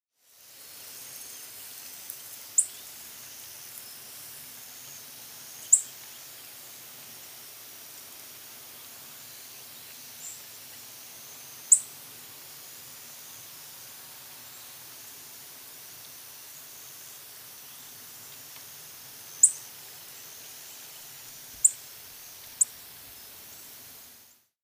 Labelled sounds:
Black-throated Blue Warbler (Setophaga caerulescens)
- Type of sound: call, flight call
- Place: River Lakes Conservation Area near Viera, Brevard Co, Florida, United States
- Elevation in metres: 0
- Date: 2018-05-07 07:04